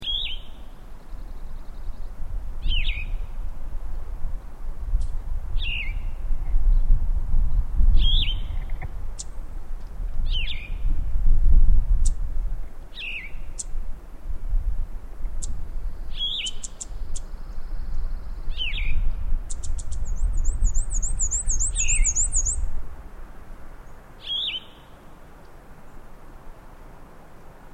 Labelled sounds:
Yellow-throated Vireo (Vireo flavifrons)
- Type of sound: song
- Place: Yale-Meyers Forest, Union, Tolland County, Connecticut, United States
- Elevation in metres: 240
- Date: 2014-05-05 14:00
- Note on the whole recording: Natural recording. Bird in top of tall deciduous tree